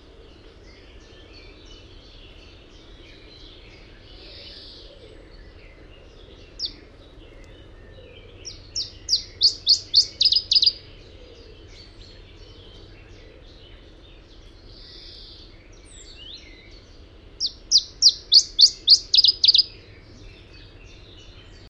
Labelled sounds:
Iberian Chiffchaff (Phylloscopus ibericus)
- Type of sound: song